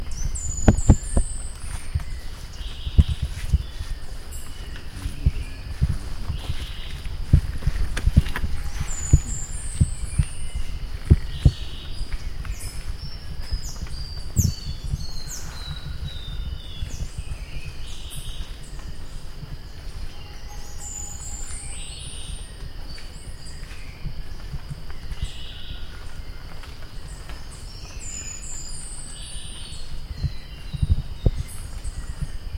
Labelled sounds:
Orange-billed Sparrow (Arremon aurantiirostris)
- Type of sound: song
- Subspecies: spectabilis
- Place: RN Maycu, Zurmi, Nangaritza, Zamora Chinchipe, Ecuador
- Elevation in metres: 1100
- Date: 2020-02-01 07:22